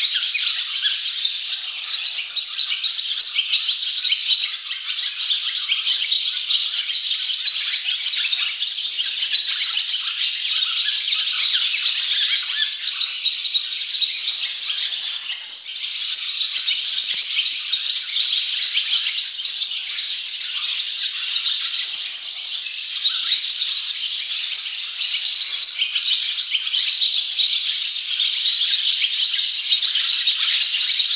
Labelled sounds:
Barn Swallow (Hirundo rustica)